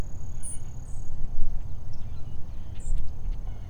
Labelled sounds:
Swamp Sparrow (Melospiza georgiana)
- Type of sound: call, location
- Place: 12 (near Bossier City), Bossier Parish, Louisiana, United States
- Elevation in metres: 50
- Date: 2013-12-01 10:00